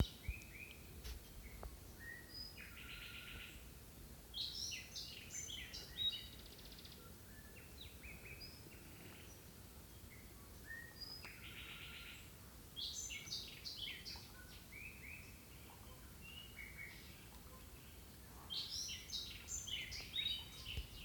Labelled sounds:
Orange-billed Nightingale-Thrush (Catharus aurantiirostris)
- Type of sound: call, song
- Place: Calvillo Municipality, Aguascalientes, Mexico
- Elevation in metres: 1800
- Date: 2019-07-27 10:00
- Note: There are multiple birds on this recording, interested to identify 2 of them. The main bird song is easily heard, with complex song, I think it is probably some sort of robin. There is a second bird starting at second 13 in the background it is possible to hear a "tcoo tcoo" and it is repeated until the end of the recording, can't relate this one to any bird in the area. Habitat: Observed in a riparian area with some kind of tropical microclimate, dense foliage